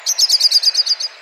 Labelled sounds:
Eurasian Blue Tit (Cyanistes caeruleus)
- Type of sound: call, song
- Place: Miesbach (near Bayrischzell), Oberbayern, Bayern, Germany
- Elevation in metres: 850
- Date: 2019-05-30 08:00